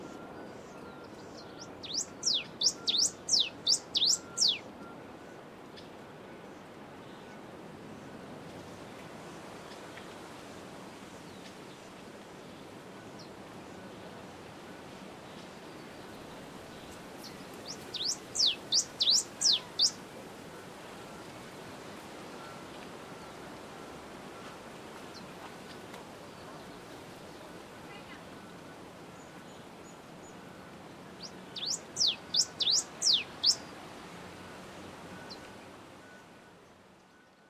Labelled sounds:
Black-and-rufous Warbling Finch (Poospiza nigrorufa)
- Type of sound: song
- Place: Reserva Ecológica Costanera Sur, Buenos Aires, Argentina
- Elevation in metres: 0
- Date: 2017-12-10 10:30